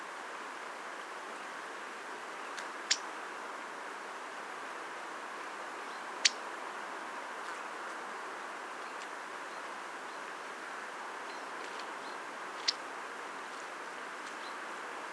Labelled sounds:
Cetti's Warbler (Cettia cetti)
- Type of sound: call
- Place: Siyazan, Azerbaijan
- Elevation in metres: -30
- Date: 2017-10-19 16:00